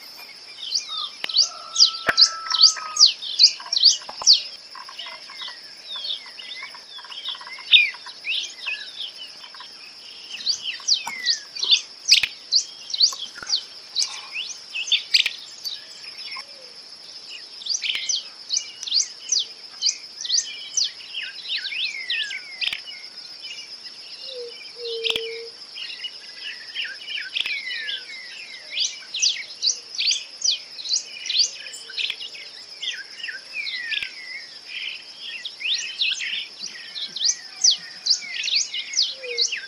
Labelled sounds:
Black-and-rufous Warbling Finch (Poospiza nigrorufa)
- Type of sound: song
- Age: adult
- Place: Parque Estadual do Esphinillo Barra do Quaraí, Brazil
- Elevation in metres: 70
- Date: 2021-11-03 6:35